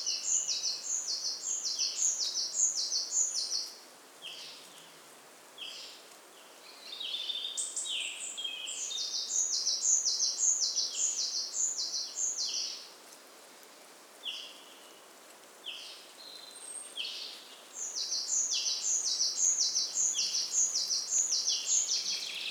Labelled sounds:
Eurasian Blue Tit (Cyanistes caeruleus)
- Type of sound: song